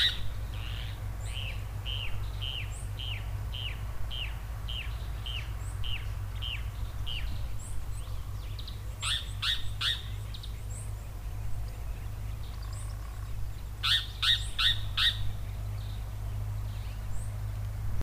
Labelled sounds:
Crested Gallito (Rhinocrypta lanceolata)
- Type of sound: alarm call